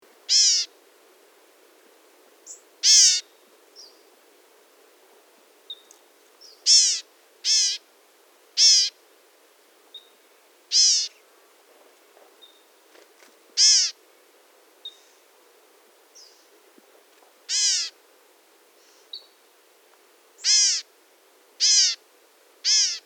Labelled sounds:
Black-capped Gnatcatcher (Polioptila nigriceps)
- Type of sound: call
- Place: Montosa Canyon, Santa Cruz Co., Arizona, United States
- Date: 2009-01-02 10:35
- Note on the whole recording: natural calls from a male bird